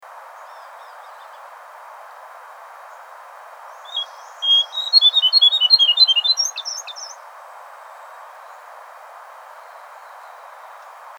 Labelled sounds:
Rusty-bellied Shortwing (Brachypteryx hyperythra)
- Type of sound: song
- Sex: male
- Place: Mishmi Hills, above Hunli (2), Arunachal Pradesh, India
- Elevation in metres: 2300
- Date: 2013-04-08 11:23
- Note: This is a full song phrase from a different bird to the other recordings made on 8 April. Typically the song phrases seem to only be made every 3-5 minutes